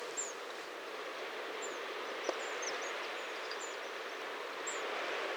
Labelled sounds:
Eurasian Wren (Troglodytes troglodytes)
- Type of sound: Call like OBP, begging call, call
- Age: juvenile
- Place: Ouessant, Finistère, Bretagne, France
- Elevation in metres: 20
- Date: 2020-08-16 09:00